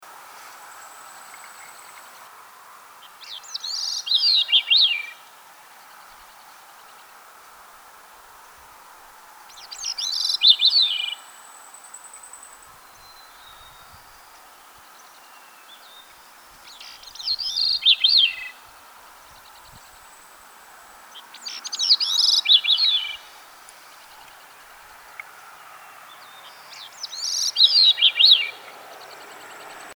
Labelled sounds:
Grey-cheeked Thrush (Catharus minimus)
- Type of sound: song
- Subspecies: aliciae
- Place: Glenn Highway near Eureka Roadhouse (near Palmer), Matanuska-Susitna, Alaska, United States
- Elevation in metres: 950
- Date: 2015-06-10 15:12